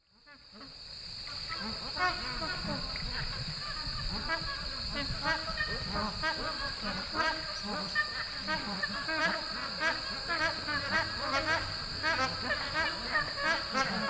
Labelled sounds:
Magpie Goose (Anseranas semipalmata)
- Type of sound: call
- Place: Chong Swamp, Oyala-Thumutang NP, Queensland, Australia
- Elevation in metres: 70
- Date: 2018-08-30 02:30
- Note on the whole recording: Large flock calling at night